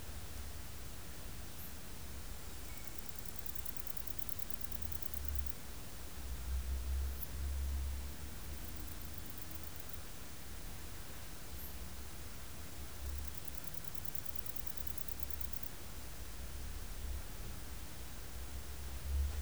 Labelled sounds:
Oblong Meadow Bush-cricket (Vichetia oblongicollis)
- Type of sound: calling song
- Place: Grdelicka-Schlucht südlich Nis, Serbia
- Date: 1981-08-25